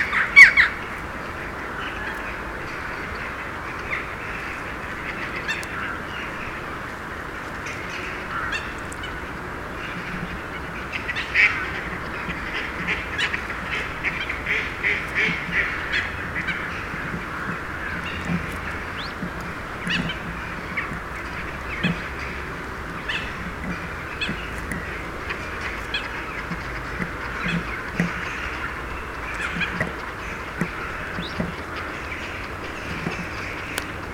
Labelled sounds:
Mandarin Duck (Aix galericulata)
- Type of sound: song